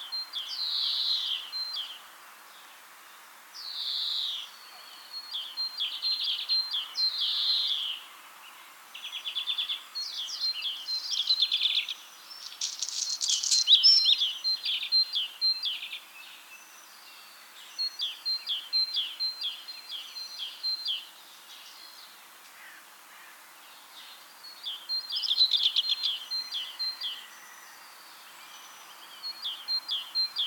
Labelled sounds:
Black Redstart (Phoenicurus ochruros)
- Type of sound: song